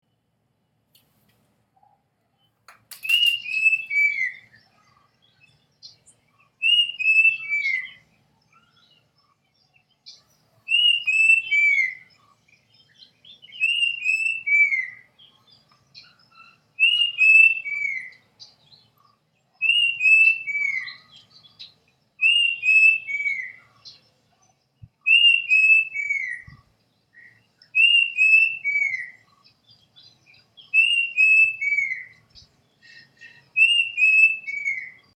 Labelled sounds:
Puff-throated Babbler (Pellorneum ruficeps)
- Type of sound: song
- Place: Atoli, Satara, Maharashtra, India
- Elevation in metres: 800
- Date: 2014-02-23 12:00
- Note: Recording unmodified, bird was about 15 feet above the ground in a tree and unaffected by our presence